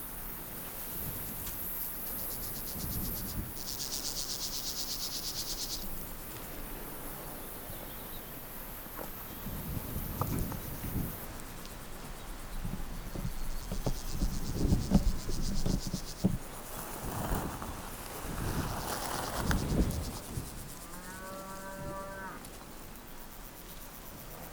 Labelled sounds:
Festive Toothed Grasshopper (Stenobothrus festivus)
- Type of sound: calling song